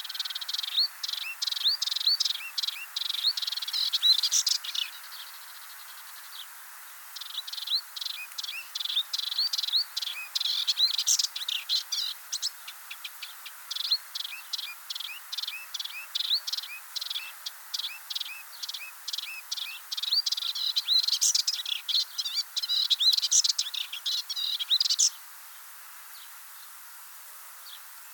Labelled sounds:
Melodious Warbler (Hippolais polyglotta)